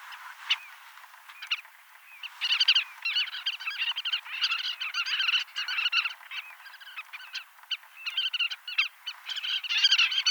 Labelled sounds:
Collared Pratincole (Glareola pratincola)
- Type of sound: call, flight call, song
- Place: Letea, Comuna C. A. Rosetti, Județul Tulcea, Romania
- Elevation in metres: 0
- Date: 2014-05-08 14:00